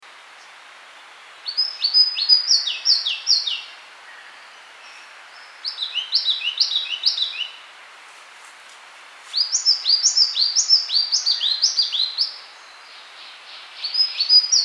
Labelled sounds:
Yellow-throated Woodland Warbler (Phylloscopus ruficapilla)
- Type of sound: song
- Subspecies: ochrogularis
- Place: Vicongwa Camp area, Udzungwa NP, Iringa Region, Tanzania
- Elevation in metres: 1360
- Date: 2017-10-07 06:13